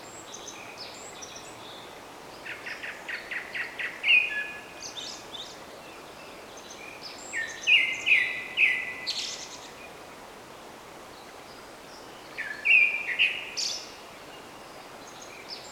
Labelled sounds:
Grey-backed Thrush (Turdus hortulorum)
- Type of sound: song